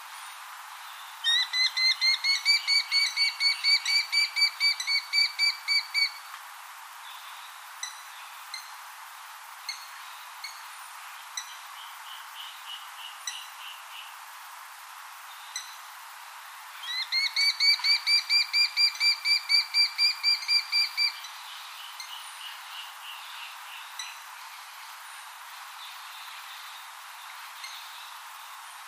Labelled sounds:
Bat Falcon (Falco rufigularis)
- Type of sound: call
- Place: Itatiaia NP, Tres Picos trail, RJ, Brazil
- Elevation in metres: 1200
- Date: 2016-08-28 16:45